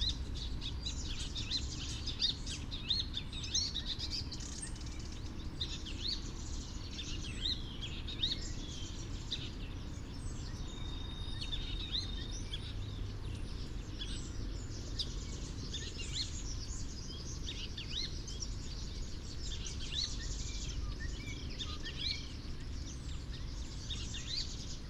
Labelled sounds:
Bronzy Sunbird (Nectarinia kilimensis)
- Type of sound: call